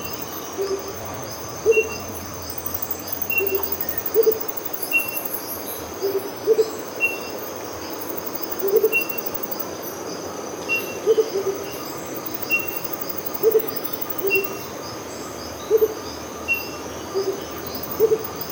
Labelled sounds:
Amazonian Motmot (Momotus momota)
- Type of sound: song